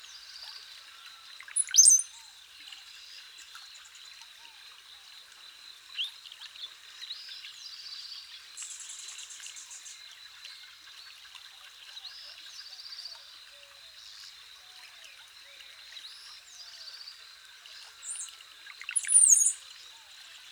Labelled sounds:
Brown-headed Cowbird (Molothrus ater)
- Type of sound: call
- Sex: male
- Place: San Agustín Etla, San Agustín Etla, Oaxaca, Mexico
- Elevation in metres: 1800
- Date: 2022-06-13 09:03